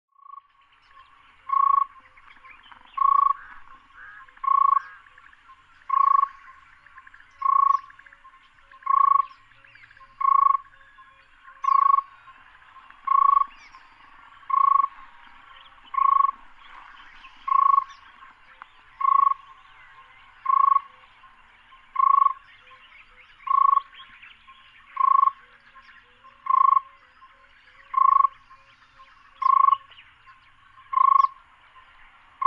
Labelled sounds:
Red-rumped Tinkerbird (Pogoniulus atroflavus)